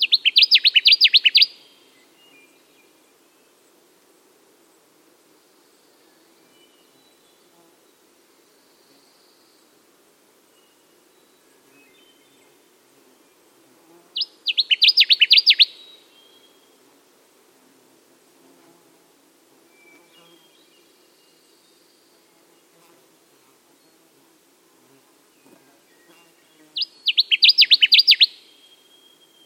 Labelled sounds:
Connecticut Warbler (Oporornis agilis)
- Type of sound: song